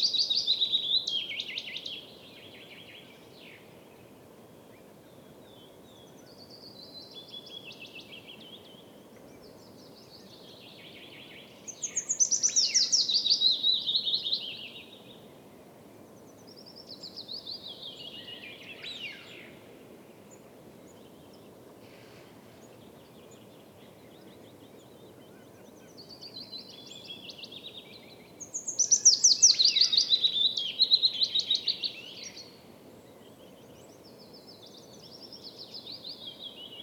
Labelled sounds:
Willow Warbler (Phylloscopus trochilus)
- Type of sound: song